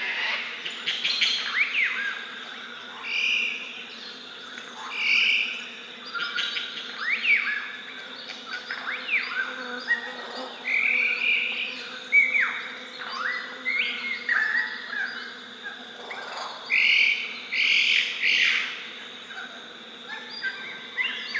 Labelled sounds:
Superb Lyrebird (Menura novaehollandiae)
- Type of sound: song